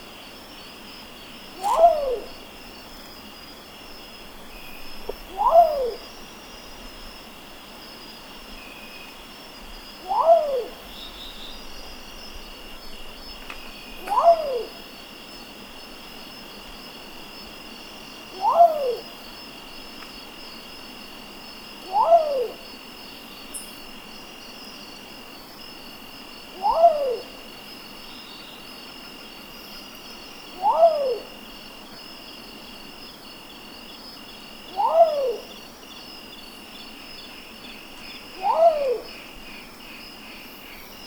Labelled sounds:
Long-tailed Potoo (Nyctibius aethereus)
- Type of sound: canto